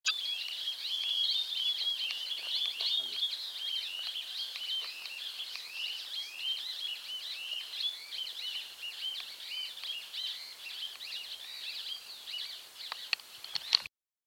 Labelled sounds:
Three-toed Jacamar (Jacamaralcyon tridactyla)
- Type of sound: song
- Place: Antônio Dias, Minas Gerais, Brazil
- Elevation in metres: 550
- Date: 2014-01-25 11:00